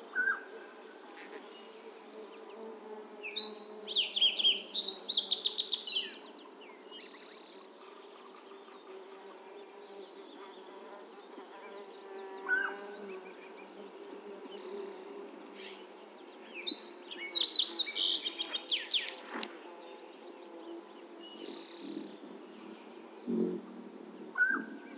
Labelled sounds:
Mountain Quail (Oreortyx pictus)
- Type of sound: call